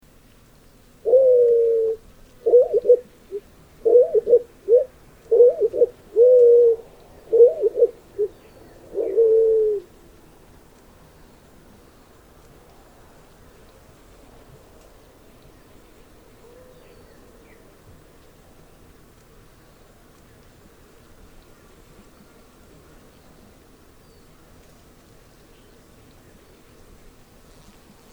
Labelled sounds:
White-crowned Pigeon (Patagioenas leucocephala)
- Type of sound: song
- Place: National Key Deer Refuge, No Name Key, Monroe Co., Florida, United States
- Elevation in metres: 1
- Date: 2012-05-16 15:00
- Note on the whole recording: natural vocalization; song from a bird singing from the canopy of a hardwood hammock. Wing clap at the end of the cut as it took off